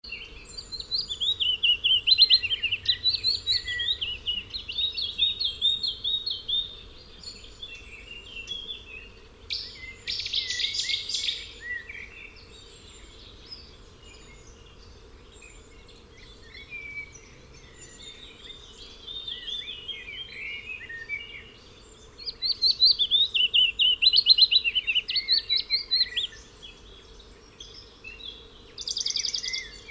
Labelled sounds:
Willow Warbler (Phylloscopus trochilus)
- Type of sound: song
- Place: Iseo (near Cremignane), Brescia, Lombardy, Italy
- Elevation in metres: 180
- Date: 2014-04-06 12:37